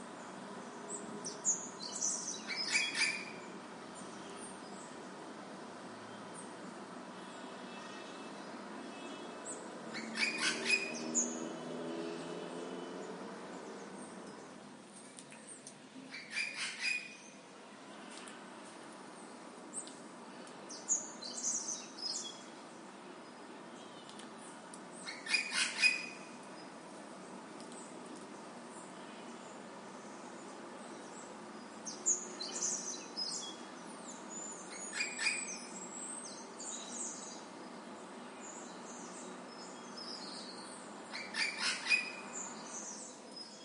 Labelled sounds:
Orange-winged Amazon (Amazona amazonica)
- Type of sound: song